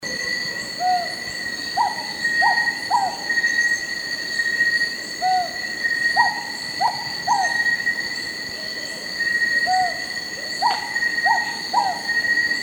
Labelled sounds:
Luzon Hawk-Owl (Ninox philippensis)
- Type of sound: song
- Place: Luzon; Laguna Province; Mt. Makiling Forest Reserve, Philippines
- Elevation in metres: 140
- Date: 1985-03-14 21:30